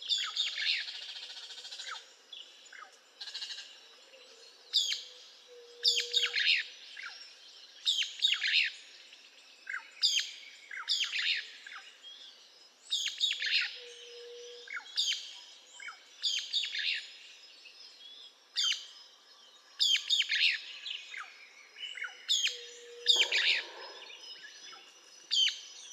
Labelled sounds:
Social Flycatcher (Myiozetetes similis)